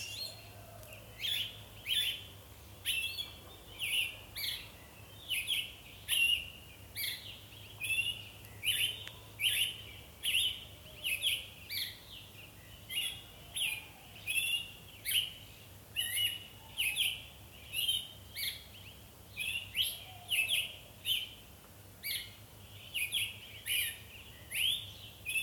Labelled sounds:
Austral Thrush (Turdus falcklandii)
- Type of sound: song